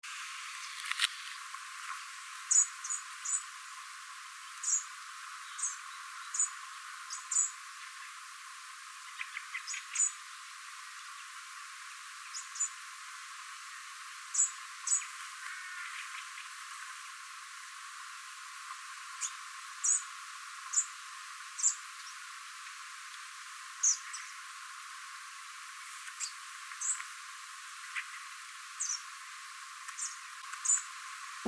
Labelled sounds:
Greenish Warbler (Phylloscopus trochiloides)
- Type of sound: begging call
- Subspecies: viridanus
- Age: juvenile
- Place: Novocheboksarsk, gorod Novocheboksarsk, Chuvashia, Russian Federation
- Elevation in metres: 80
- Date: 2014-07-13 08:00